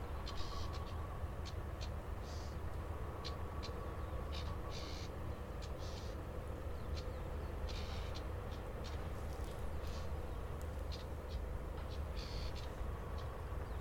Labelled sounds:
Sedge Warbler (Acrocephalus schoenobaenus)
- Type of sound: call
- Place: Alt Camp (near El Pla de Santa Maria), Tarragona, Catalunya, Spain
- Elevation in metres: 320
- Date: 2020-09-17 07:30